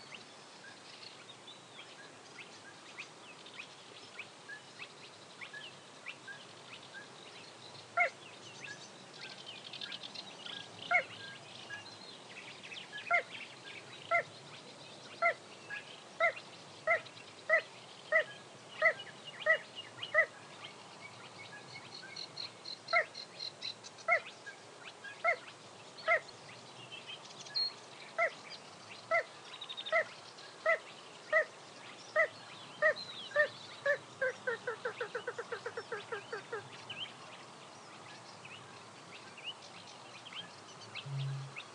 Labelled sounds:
Little Crake (Zapornia parva)
- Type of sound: song